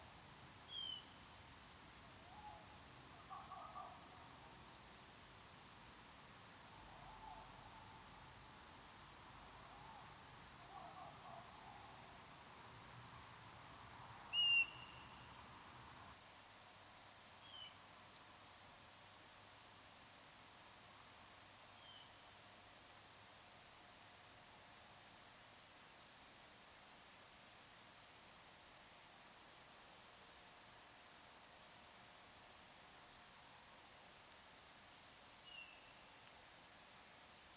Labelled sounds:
European Golden Plover (Pluvialis apricaria)
- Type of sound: nocturnal flight call
- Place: Raizeux, Yvelines, Île-de-France, France
- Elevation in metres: 130
- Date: 2022-01-22 02:00